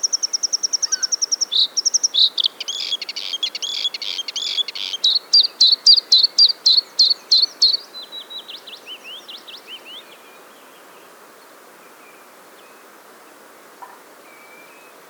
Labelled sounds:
Bluethroat (Luscinia svecica)
- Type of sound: song